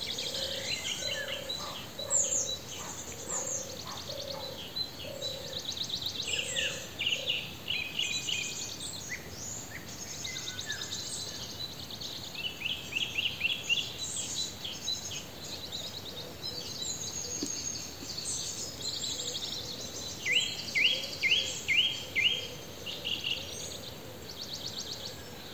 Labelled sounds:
Song Thrush (Turdus philomelos)
- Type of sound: song